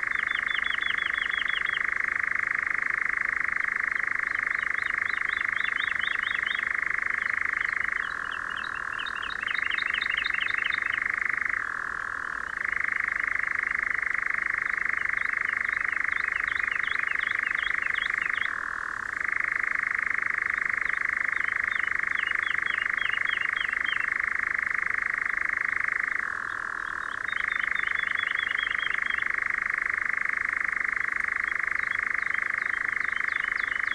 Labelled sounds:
European Nightjar (Caprimulgus europaeus)
- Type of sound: song